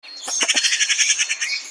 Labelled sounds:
Eurasian Magpie (Pica pica)
- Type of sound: flight call
- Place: Bobingen / Schwettinger -in Bayern, Germany
- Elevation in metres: 516
- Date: 2018-05-11